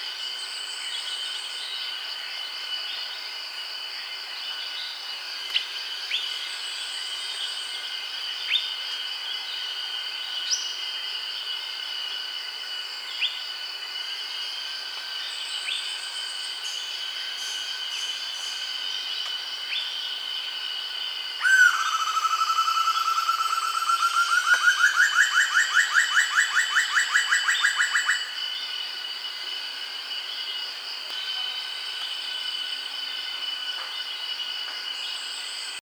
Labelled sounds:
Banded Broadbill (Eurylaimus javanicus)
- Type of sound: song